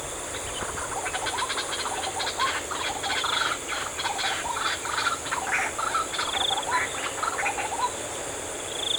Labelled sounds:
White-breasted Waterhen (Amaurornis phoenicurus)
- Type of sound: call
- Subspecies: phoenicurus
- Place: Sumatra, Kabupaten Pelalawan, Riau, Indonesia
- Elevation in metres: 10
- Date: 2019-06-08 18:00
- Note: 1khz HPF = -6dB Sound coming from the bushes